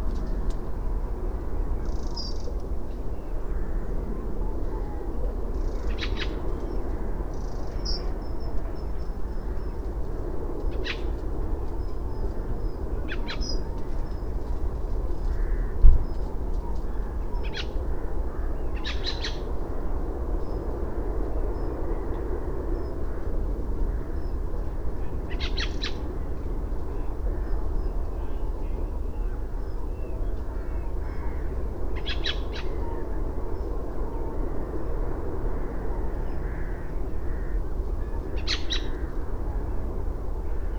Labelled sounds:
Fieldfare (Turdus pilaris)
- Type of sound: call